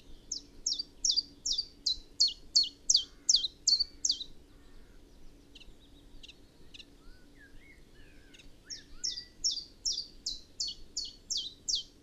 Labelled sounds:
Common Chiffchaff (Phylloscopus collybita)
- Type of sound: song